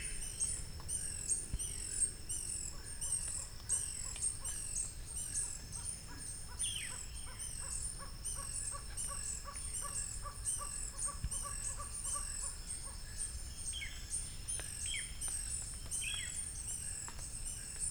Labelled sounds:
Violet-bellied Hummingbird (Chlorestes julie)
- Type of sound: song
- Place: Pipeline Road, Soberania National Park, Panama
- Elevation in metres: 70
- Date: 2017-03-03 06:27
- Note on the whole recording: Hummingbird was out of view (due to vegetation and semi-darkness) about 4 or 5 m above me. The descending, burry elements were from the Violet-bellied Hummingbird, whereas the level chips were from the Blue-chested Hummingbird